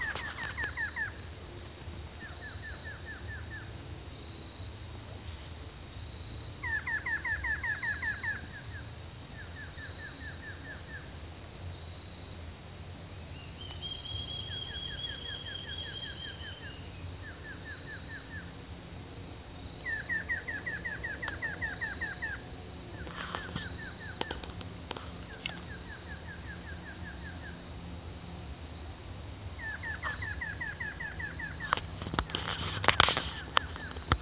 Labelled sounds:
Variable Antshrike (Thamnophilus caerulescens)
- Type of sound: song
- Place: Desembocadura del Arroyo Garupá, Argentina
- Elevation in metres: 100
- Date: 2015-05-30 17:30
- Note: Se escuchan por lo menos dos individuos ocultos, en estrato bajo. El batará pintado (Mackenziaena leachii) se escucha a partir de los 12 segundos